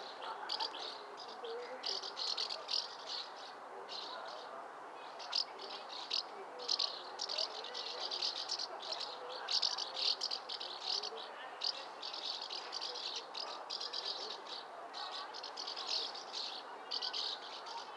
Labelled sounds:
Common House Martin (Delichon urbicum)
- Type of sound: flight call